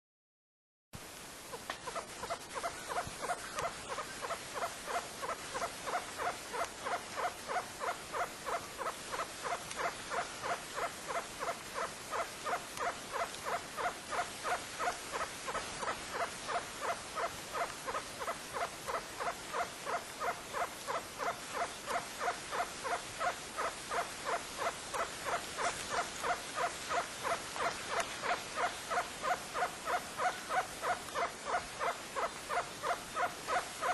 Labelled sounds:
Speckled Boobook (Ninox punctulata)
- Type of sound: call
- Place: Anaso Track, Lore Lindu National Park, Sulawesi, Indonesia
- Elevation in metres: 2000
- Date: 2007-09-08 23:31